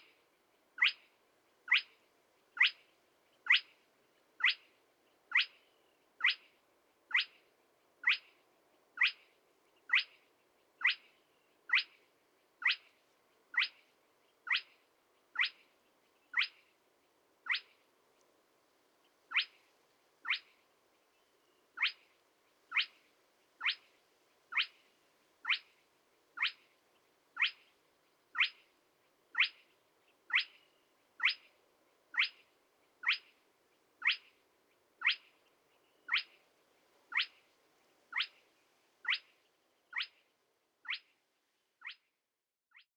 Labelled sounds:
Spotted Crake (Porzana porzana)
- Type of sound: song